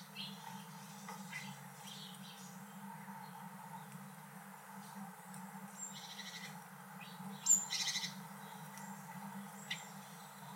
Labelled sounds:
Great Tit (Parus major)
- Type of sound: alarm call